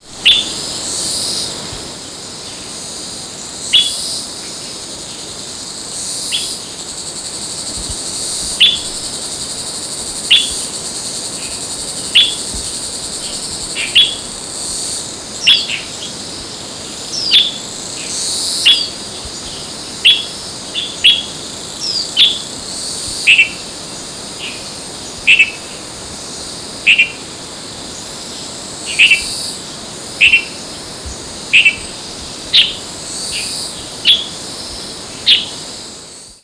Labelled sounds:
Light-vented Bulbul (Pycnonotus sinensis)
- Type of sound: call
- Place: Hong Kong, Tai Po Kau, New Territories, China
- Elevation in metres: 160
- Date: 1991-04-09